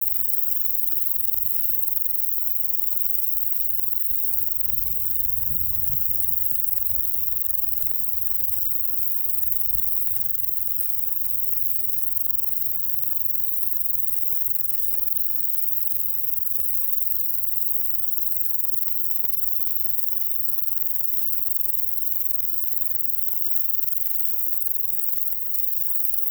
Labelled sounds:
Bicolorana bicolor
- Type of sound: calling song
- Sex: male
- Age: adult
- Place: Belgium, Mortehan
- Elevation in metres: 350
- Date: 1994-08-21
- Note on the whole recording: koor op grotere afstand, zon, wat wind +cdisp, 20°C, setting:3